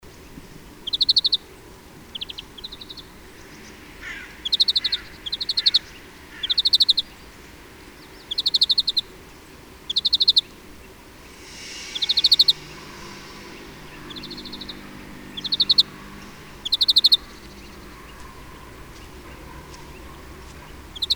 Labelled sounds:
European Greenfinch (Chloris chloris)
- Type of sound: song
- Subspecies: chloris
- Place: Warszawa (near Warsaw), Warszawa, Masovian Voivodeship, Poland
- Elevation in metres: 80
- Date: 2013-03-02 16:00